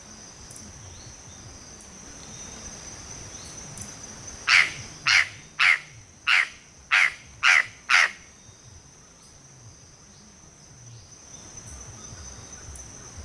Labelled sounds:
Purplish Jay (Cyanocorax cyanomelas)
- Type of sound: call
- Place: Pilcomayo, Formosa, Argentina
- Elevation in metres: 80
- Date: 2018-04-18 11:00